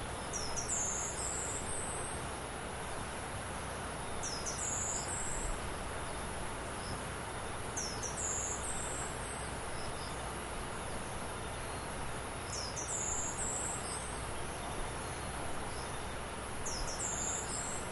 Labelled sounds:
Orange-billed Sparrow (Arremon aurantiirostris)
- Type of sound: song